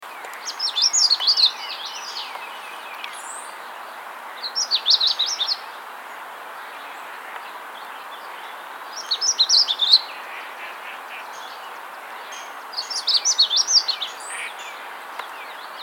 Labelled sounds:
Magnolia Warbler (Setophaga magnolia)
- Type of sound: song
- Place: Powderhorn Park, Minneapolis, Hennepin, Minnesota, United States
- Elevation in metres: 250
- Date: 2012-05-21 06:30
- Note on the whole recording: Natural song from a male 10-15m up in a spruce stand in urban park